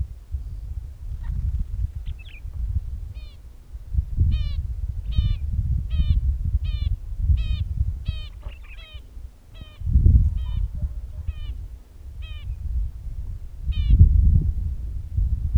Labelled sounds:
Acacia Pied Barbet (Tricholaema leucomelas)
- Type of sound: call
- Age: adult
- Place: Praalhoek, Bloemfontein, Free State, South Africa
- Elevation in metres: 1400
- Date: 2023-08-05 09:00